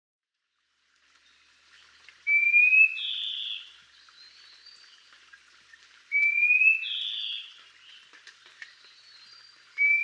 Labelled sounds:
Marbled Wren-Babbler (Turdinus marmoratus)
- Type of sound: song
- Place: Base of Old road to Fraser's Hill. The Gap, Pahang, Malaysia
- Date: 2014-05-27 08:15